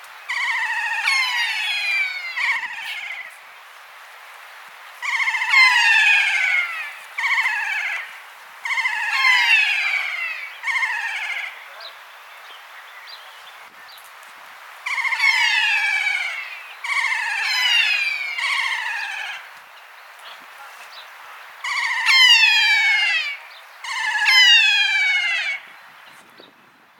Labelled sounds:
Kea (Nestor notabilis)
- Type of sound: call